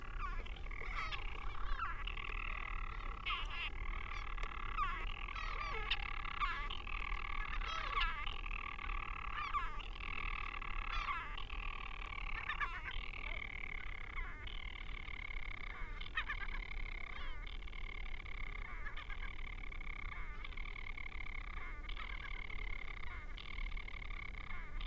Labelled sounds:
European Storm Petrel (Hydrobates pelagicus)
- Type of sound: song
- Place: Marloes and St. Brides, Pembrokeshire, Wales, United Kingdom
- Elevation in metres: 30
- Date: 2016-05-16 23:24